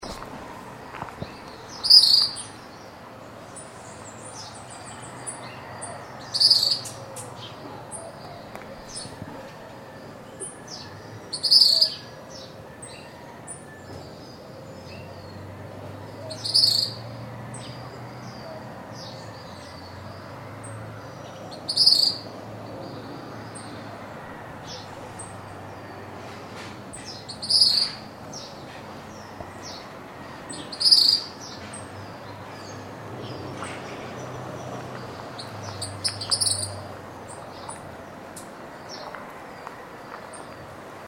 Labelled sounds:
Grey Kingbird (Tyrannus dominicensis)
- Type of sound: call
- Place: La Parguera, Puerto Rico
- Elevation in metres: 2
- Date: 2010-04-06 06:30
- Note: Daytime calls of bird in mangroves